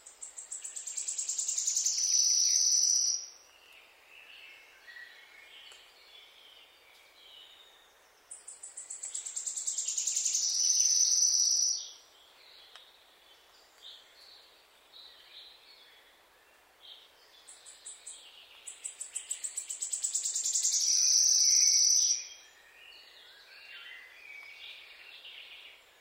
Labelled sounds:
Wood Warbler (Phylloscopus sibilatrix)
- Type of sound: song